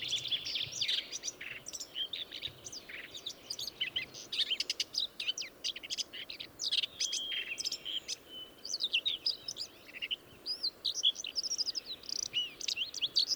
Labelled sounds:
Red-backed Shrike (Lanius collurio)